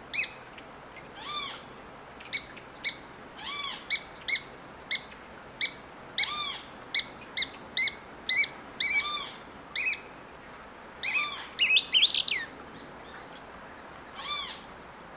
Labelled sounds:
Couch's Kingbird (Tyrannus couchii)
- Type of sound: call